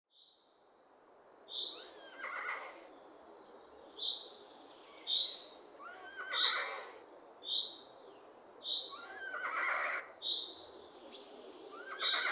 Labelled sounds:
Eurasian Jay (Garrulus glandarius)
- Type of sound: call, imitation
- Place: Morasko, Poznań, Wielkopolskie Voivodeship, Poland
- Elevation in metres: 90
- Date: 2016-04-19 07:00
- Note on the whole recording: habitat: urban forest behaviour: bird mimicking a horse near a stud farm Jay observed from <10m